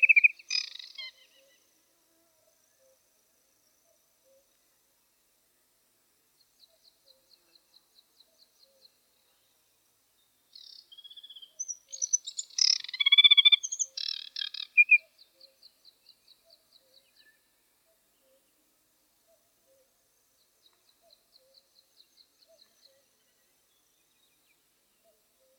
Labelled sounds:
Aquatic Warbler (Acrocephalus paludicola)
- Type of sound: song